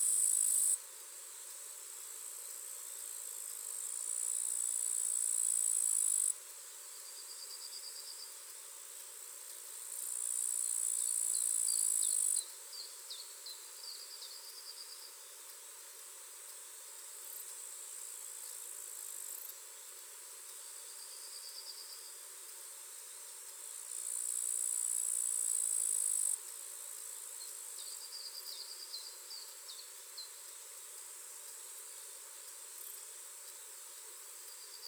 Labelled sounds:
Common Chiffchaff (Phylloscopus collybita)